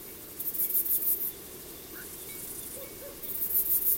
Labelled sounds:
Black-crowned Night Heron (Nycticorax nycticorax)
- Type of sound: nocturnal flight call
- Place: EIN Alta Garrotxa - Coll de Malrem, Spain
- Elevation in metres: 1100
- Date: 2020-08-20 02:30